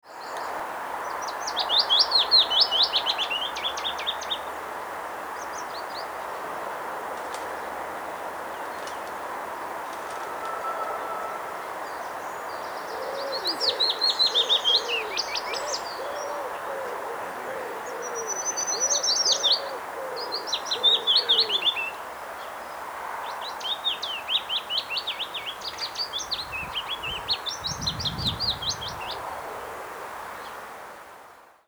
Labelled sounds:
Willow Warbler (Phylloscopus trochilus)
- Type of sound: song
- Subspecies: trochilus
- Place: Beddington Farm, London, United Kingdom
- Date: 2008-04-05 07:30
- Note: Song of a foraging migrant, longer and more varied at the end